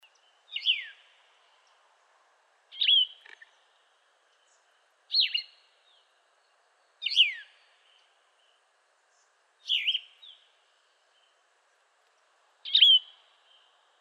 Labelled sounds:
Plumbeous Vireo (Vireo plumbeus)
- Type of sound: song
- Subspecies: plumbeus
- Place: Mesa El Campanero, Yécora, Sonora, Mexico
- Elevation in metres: 2000
- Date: 2018-07-30 09:05